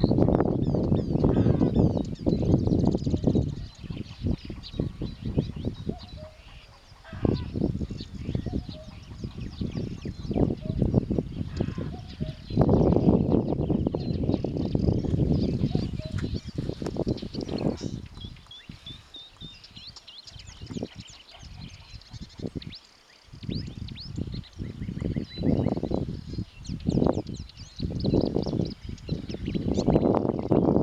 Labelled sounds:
Marsh Warbler (Acrocephalus palustris)
- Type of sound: song